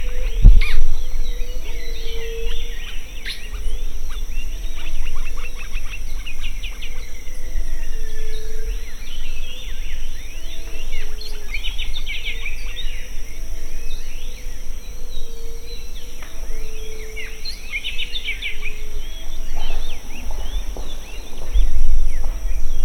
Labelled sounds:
Black-headed Saltator (Saltator atriceps)
- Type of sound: song
- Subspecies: suffuscus
- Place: Camelia Roja, San Juan Bautista Tuxtepec, Oaxaca, Mexico
- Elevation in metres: 80
- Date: 2007-06-01 08:30